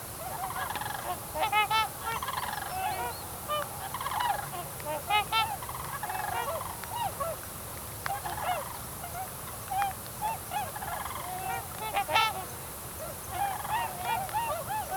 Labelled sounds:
Trumpeter Swan (Cygnus buccinator)
- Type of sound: call